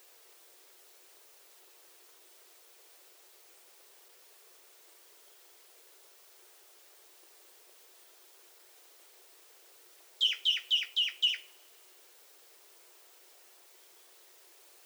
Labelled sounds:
Beautiful Jay (Cyanolyca pulchra)
- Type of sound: call